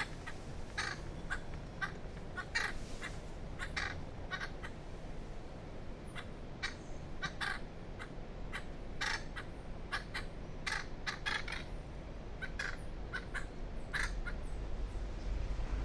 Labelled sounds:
Blue-banded Toucanet (Aulacorhynchus coeruleicinctis)
- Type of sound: call